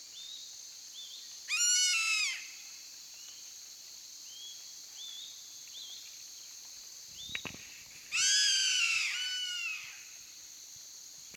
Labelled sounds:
Black Caracara (Daptrius ater)
- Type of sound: call